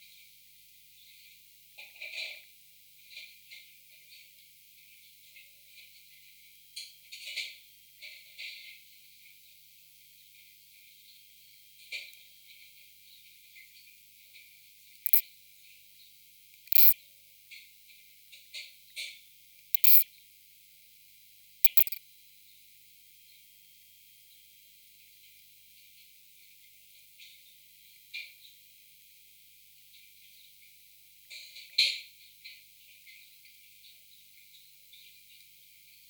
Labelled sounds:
Cyprian Plump Bush-cricket (Isophya mavromoustakisi)
- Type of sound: calling song